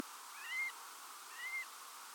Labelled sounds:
Little Grebe (Tachybaptus ruficollis)
- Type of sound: flight call
- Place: Maarn, Utrechtse Heuvelrug, Utrecht, Netherlands
- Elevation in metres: 10
- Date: 2017-05-09 01:00